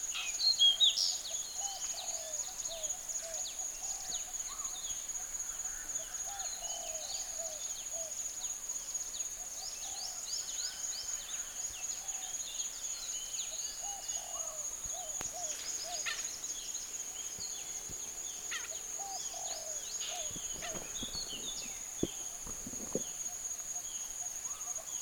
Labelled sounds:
Pied Bush Chat (Saxicola caprata)
- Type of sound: song